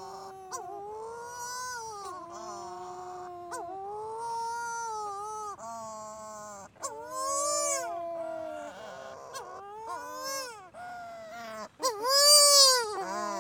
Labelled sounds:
Wedge-tailed Shearwater (Ardenna pacifica)
- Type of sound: call